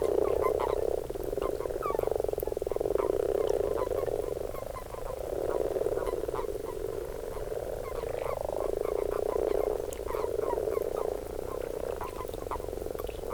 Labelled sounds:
Common Frog (Rana temporaria)
- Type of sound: advertisement call